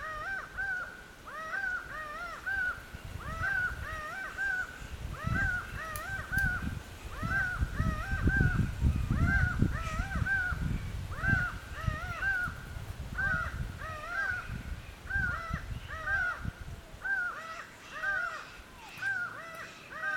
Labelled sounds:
Laughing Falcon (Herpetotheres cachinnans)